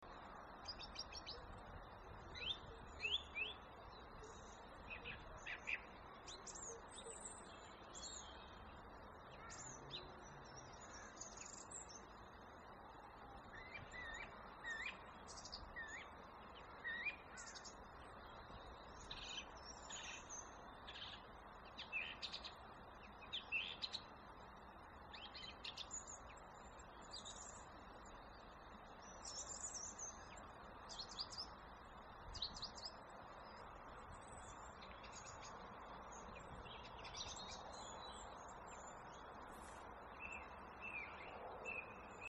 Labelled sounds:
Song Thrush (Turdus philomelos)
- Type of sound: song
- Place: Margem do Rio Minho, Vila Nova de Cerveira, Viana do Castelo, Portugal
- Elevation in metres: 0
- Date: 2019-02-02 12:50